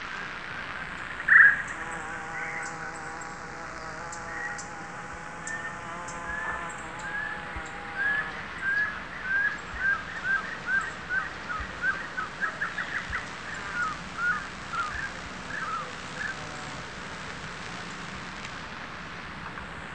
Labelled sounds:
Lesser Ground Cuckoo (Morococcyx erythropygus)